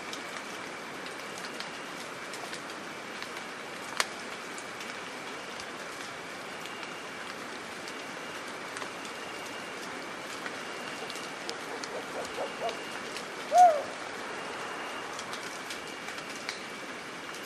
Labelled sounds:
Rufous-banded Owl (Strix albitarsis)
- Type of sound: song